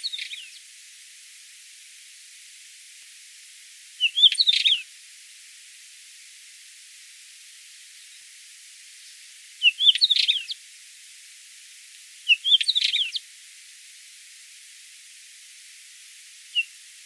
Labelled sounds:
Northern Wheatear (Oenanthe oenanthe)
- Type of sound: song